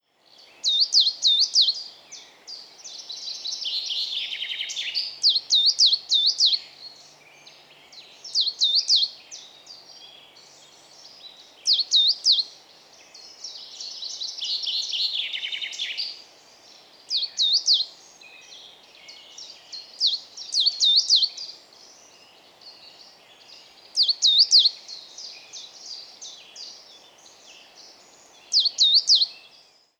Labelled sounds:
Coal Tit (Periparus ater)
- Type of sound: song
- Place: Montfort-sur-Boulzane, Aude, Occitanie, France
- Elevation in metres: 1100
- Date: 2021-05-09 11:40